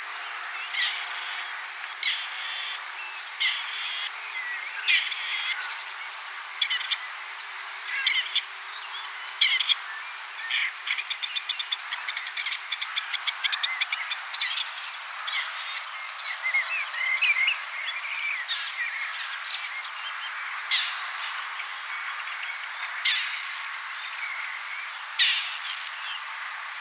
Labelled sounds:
Grey Partridge (Perdix perdix)
- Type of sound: call, song
- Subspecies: armoricana
- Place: Saint-Siméon, Seine-et-Marne, Île-de-France, France
- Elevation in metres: 120
- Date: 2017-04-09 21:00